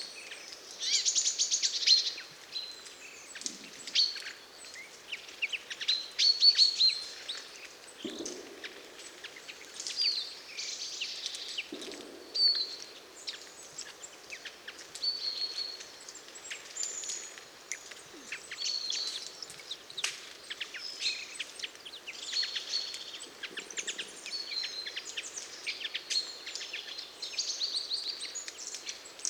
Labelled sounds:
Brambling (Fringilla montifringilla)